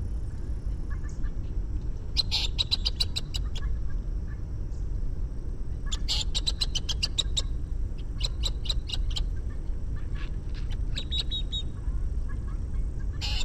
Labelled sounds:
Northern Jacana (Jacana spinosa)
- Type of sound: call